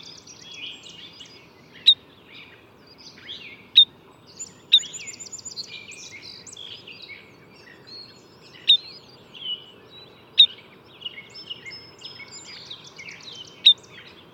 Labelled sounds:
Spotted Sandpiper (Actitis macularius)
- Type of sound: call